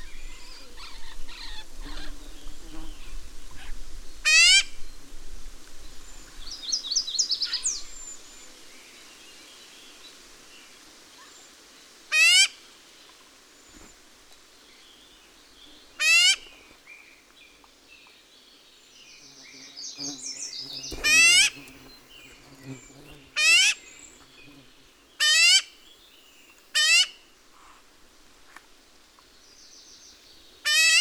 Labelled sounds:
Black-billed Magpie (Pica hudsonia)
- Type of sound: call